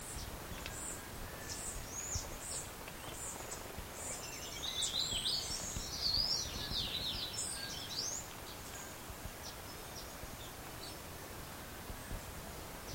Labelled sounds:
Yellow-breasted Brushfinch (Atlapetes latinuchus)
- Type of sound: song
- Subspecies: yariguierum
- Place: Soatá, Alto Onzaga, Santander, Colombia
- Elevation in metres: 2500
- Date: 2005-10-04 6:20